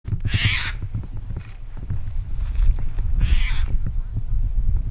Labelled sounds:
Caspian Tern (Hydroprogne caspia)
- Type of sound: flight call
- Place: base militar el copero, sevilla, andalucía, Spain
- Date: 2015-01-16
- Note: Flying over me. A river with degenerated vegetation. Volando sobre mí. Esta zona del río tiene poca y muy degenerada vegetación